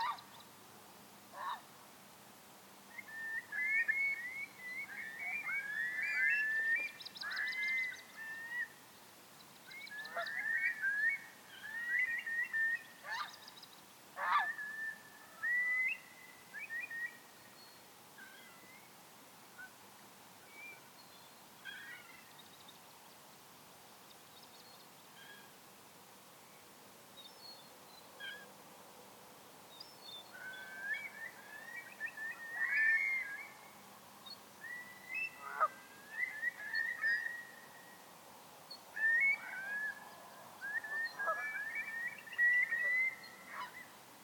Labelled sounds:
Eurasian Curlew (Numenius arquata)
- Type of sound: call